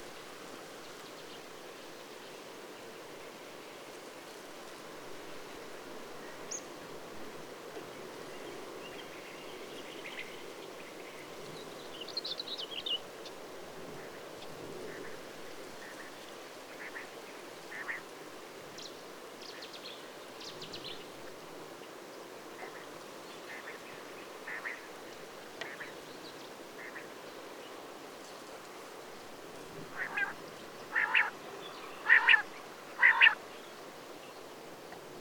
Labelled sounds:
Common Quail (Coturnix coturnix)
- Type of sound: advertising call